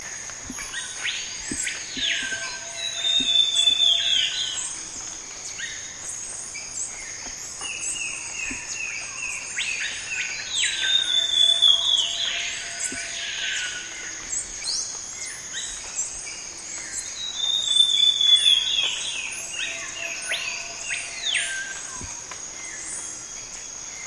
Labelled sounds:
Guianan Red Cotinga (Phoenicircus carnifex)
- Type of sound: call, duet
- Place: 'piste Armontabo', piste de Saut Maripa, Saint-Georges, French Guiana
- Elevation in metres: 90
- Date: 2019-01-26 10:30